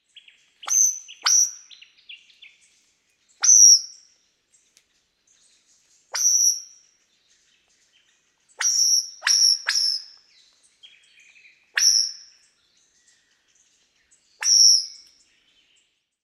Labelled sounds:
Superb Lyrebird (Menura novaehollandiae)
- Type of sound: alarm call
- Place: Barrington Tops, New South Wales, Australia
- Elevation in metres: 1400
- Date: 2014-11-03 09:00